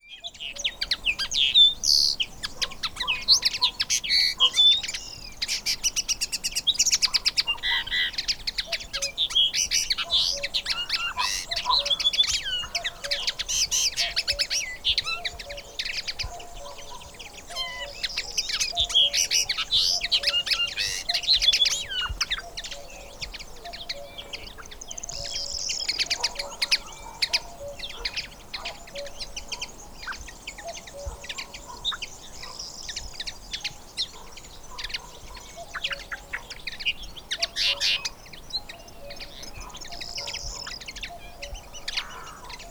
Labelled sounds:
Common Linnet (Linaria cannabina)
- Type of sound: call, flight call, song
- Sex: male
- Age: adult
- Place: Valencia de Don Juan (near Cillanueva), León, Castilla y León, Spain
- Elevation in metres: 800
- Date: 2024-03-29 16:50
- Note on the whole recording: During the record, it is possible to hear a male singing, calls of birds flying out and later two males singing simultaneously